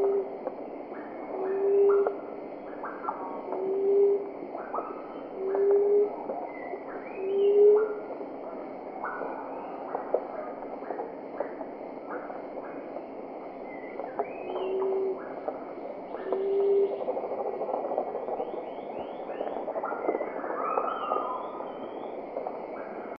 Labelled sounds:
Common Emerald Dove (Chalcophaps indica)
- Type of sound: song